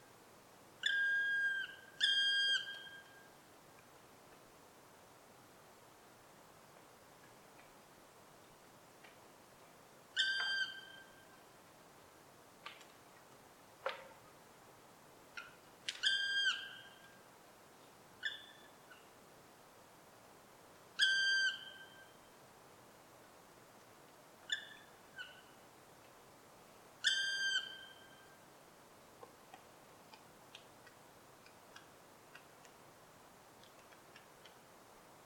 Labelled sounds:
Black Woodpecker (Dryocopus martius)
- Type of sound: call
- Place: Stolowe Mts. NP, Radków, kłodzki, Województwo dolnośląskie, Poland
- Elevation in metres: 700
- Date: 2022-03-08 16:00
- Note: 2 birds, 1 feeding